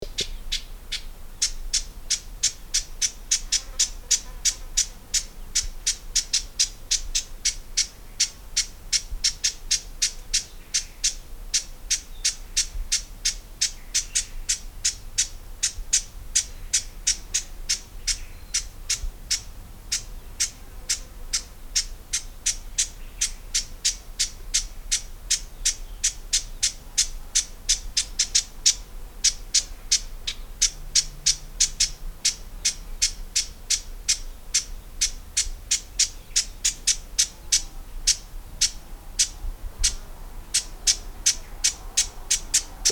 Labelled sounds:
Japanese Bush Warbler (Horornis diphone)
- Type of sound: call
- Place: Upper Waiakea Forest Reserve (near Hilo), Hawaii County, Hawaii, United States
- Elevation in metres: 1600
- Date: 2014-08-10 07:00
- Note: Bird seen poorly while moving in bush. ID by voice only